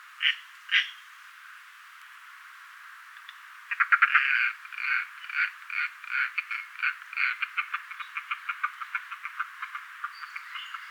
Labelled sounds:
European Roller (Coracias garrulus)
- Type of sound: call